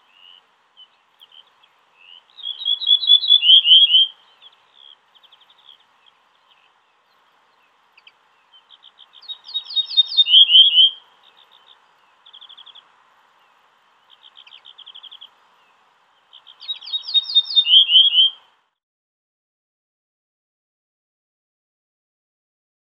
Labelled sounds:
Ortolan Bunting (Emberiza hortulana)
- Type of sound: Song